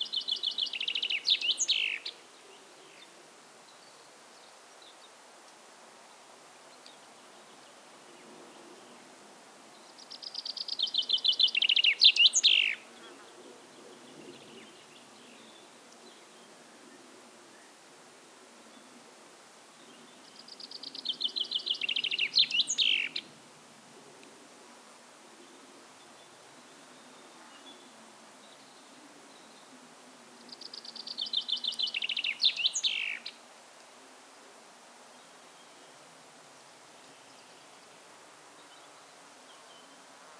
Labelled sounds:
Common Chaffinch (Fringilla coelebs)
- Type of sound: song